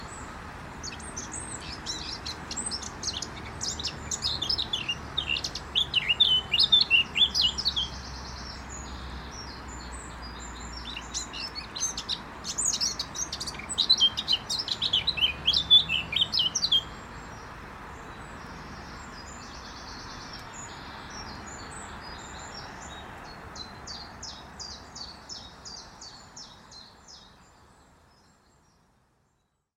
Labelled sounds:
Eurasian Blackcap (Sylvia atricapilla)
- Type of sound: song
- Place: Genneper Parken, Eindhoven, Noord-Brabant, Netherlands
- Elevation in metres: 20
- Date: 2022-04-16 11:17